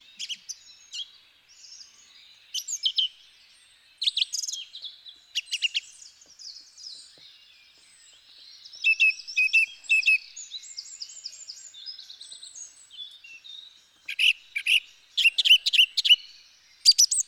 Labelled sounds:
Song Thrush (Turdus philomelos)
- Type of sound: song
- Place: Sare, Pyrénées-Atlantiques, Nouvelle-Aquitaine, France
- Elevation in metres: 170
- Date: 2017-02-21 09:30